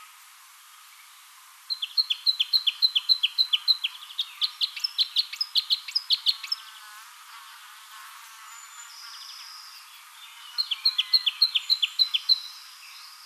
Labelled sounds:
Red Crossbill (Loxia curvirostra)
- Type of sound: song